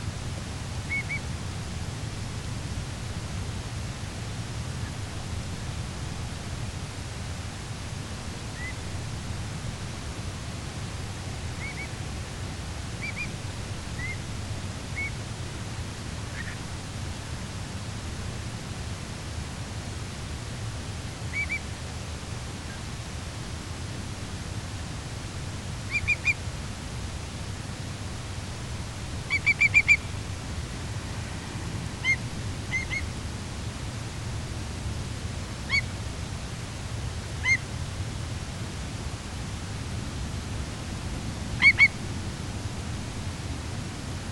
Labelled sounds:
Eurasian Whimbrel (Numenius phaeopus)
- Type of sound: nocturnal flight call